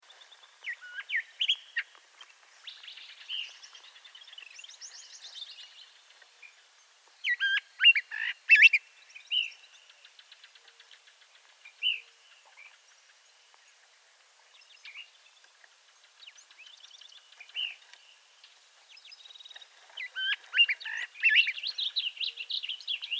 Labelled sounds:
Curve-billed Thrasher (Toxostoma curvirostre)
- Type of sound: call, song
- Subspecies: celsum
- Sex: male
- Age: adult
- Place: Granite Gap, Hidalgo County, New Mexico, United States
- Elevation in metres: 1300
- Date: 2022-06-14 06:33
- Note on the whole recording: unseen while singing quietly; looked subsequently, and found a pair of Curve-billed in this area, the calling bird probably different, muted by an intervening rock mound; desert wash; probably the same birds as recorded earlier, but not certain; call is Chiricahua vocal type, e.g., after 1:14 (two) and 2:54